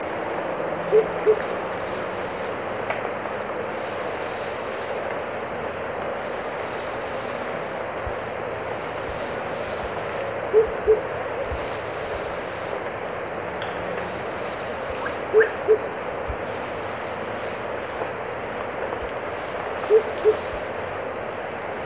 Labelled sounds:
Lesson's Motmot (Momotus lessonii)
- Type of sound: song
- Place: Palenque ruins, Chiapas, Mexico
- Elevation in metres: 50
- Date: 1998-11-21 06:00
- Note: ID certainty 100%. (Archiv. tape 70 side B track 29 seq. A)